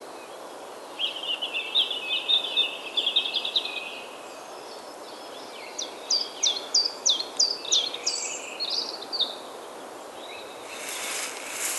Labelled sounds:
European Robin (Erithacus rubecula)
- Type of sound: song
- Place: Siebentischwald, Augsburg, Bavarian Swabia, Bavaria, Germany
- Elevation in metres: 500
- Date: 2014-03-28 08:30